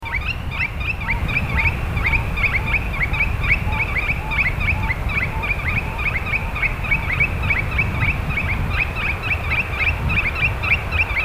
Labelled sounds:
Rufous-bellied Seedsnipe (Attagis gayi)
- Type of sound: flight call
- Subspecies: gayi
- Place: Piedra Numerada, Santiago Province, Santiago Metropolitan Region, Chile
- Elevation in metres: 3390
- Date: 2012-12-29 21:30
- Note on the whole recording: 2 birds flying overhead, at late dusk